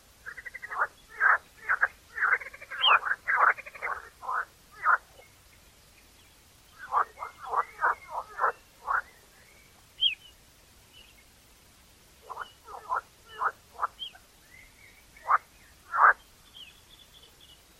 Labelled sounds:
Little Ringed Plover (Charadrius dubius)